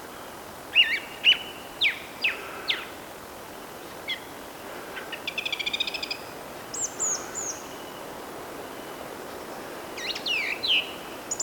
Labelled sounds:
Song Thrush (Turdus philomelos)
- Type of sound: song